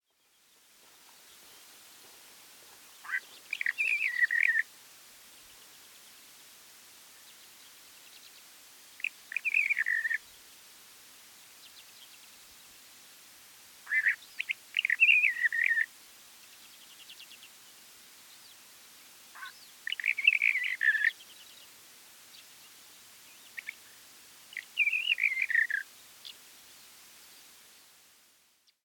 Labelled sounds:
Red-rumped Wheatear (Oenanthe moesta)
- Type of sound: song
- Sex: male
- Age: adult
- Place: Zaida, Drâa-Tafilalet, Morocco
- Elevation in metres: 1500
- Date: 2022-04-29 07:30